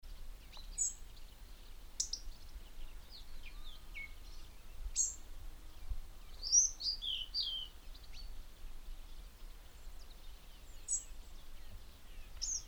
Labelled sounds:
European Robin (Erithacus rubecula)
- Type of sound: call
- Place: Riachos, Torres Novas, Santarém, Portugal
- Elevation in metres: 10
- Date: 2016-10-22 10:30
- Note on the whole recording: Habitat: Fraxinus angustifolia